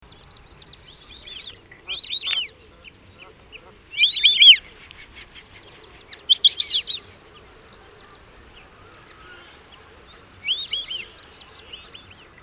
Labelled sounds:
White-faced Whistling Duck (Dendrocygna viduata)
- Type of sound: call
- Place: Lake Ziway, Ethiopia
- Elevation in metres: 1600
- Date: 2014-12-29 11:45
- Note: calls from a small flock of birds flying overhead at a wetlands at the edge of a large lake